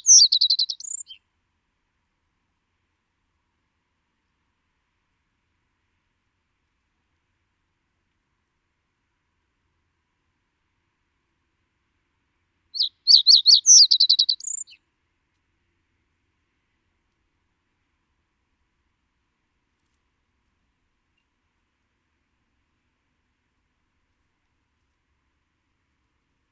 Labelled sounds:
Common Reed Bunting (Emberiza schoeniclus)